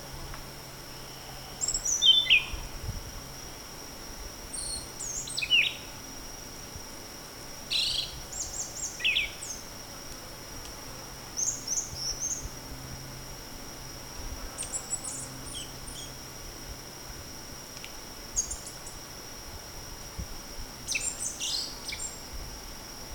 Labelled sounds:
Pale-eyed Thrush (Turdus leucops)
- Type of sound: song